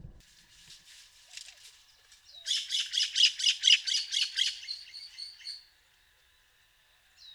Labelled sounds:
Woodhouse's Scrub Jay (Aphelocoma woodhouseii)
- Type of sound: call
- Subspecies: sumichrasti
- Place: San Agustín Etla, Oaxaca, Mexico
- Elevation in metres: 1800
- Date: 2020-07-18 09:00
- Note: wildtronics mono amplified, tascam DR05 audacity normalized -10db, aufilter. oak forest escape call